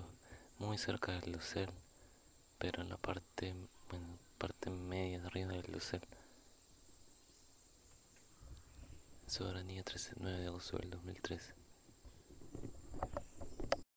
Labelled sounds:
Scarlet-rumped Cacique (Cacicus microrhynchus)